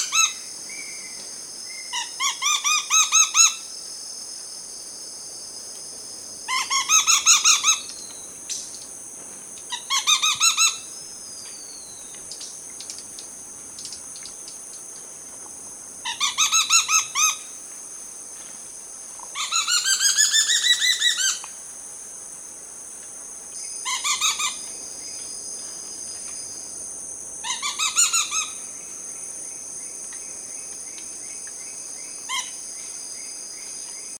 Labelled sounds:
Lemon-spectacled Tanager (Chlorothraupis olivacea)